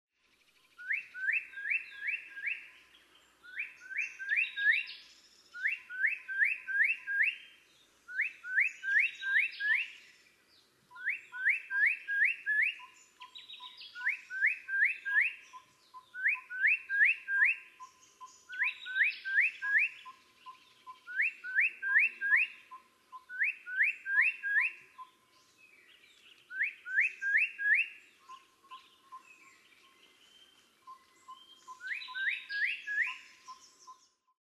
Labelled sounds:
Olive Bushshrike (Chlorophoneus olivaceus)
- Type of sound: song
- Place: Dlinza Forest Nature Reserve, Kwazulu-Natal, South Africa
- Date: 2014-11-01 09:00